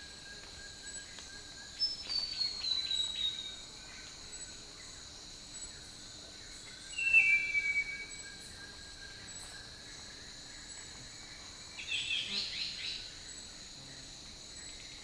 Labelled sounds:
Lawrence's Thrush (Turdus lawrencii)